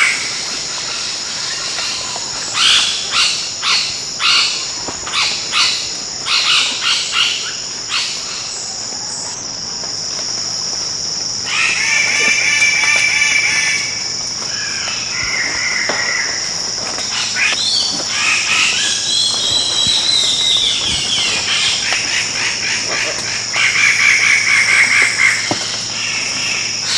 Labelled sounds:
Standardwing (Semioptera wallacii)